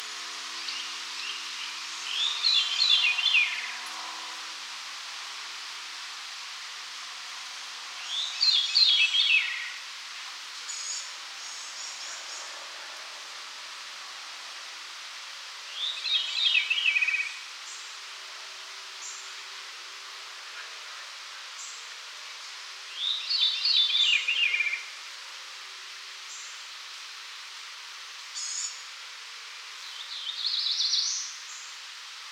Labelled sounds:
Veery (Catharus fuscescens)
- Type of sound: song
- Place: Westchester Township (near Porter), Porter County, Indiana, United States
- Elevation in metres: 180
- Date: 2022-06-26 14:30